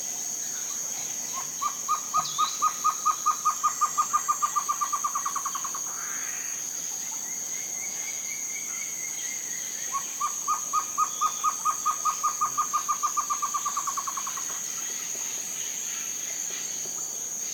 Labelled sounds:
Great Antshrike (Taraba major)
- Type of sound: song
- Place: Cana, Darien Province, Panama
- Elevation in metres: 850
- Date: 2019-05-02 17:16
- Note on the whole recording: A flock of loud Blue-headed Parrots circled overhead several times (e.g., 0:27)